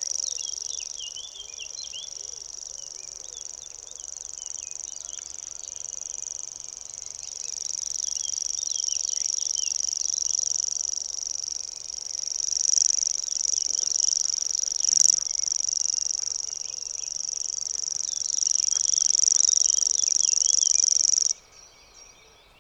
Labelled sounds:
Common Grasshopper Warbler (Locustella naevia)
- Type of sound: song